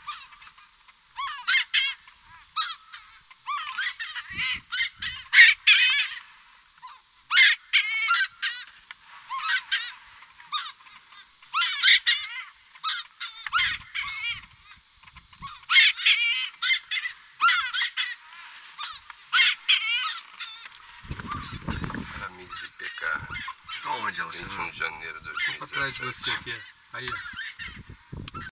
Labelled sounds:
Giant Wood Rail (Aramides ypecaha)
- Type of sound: song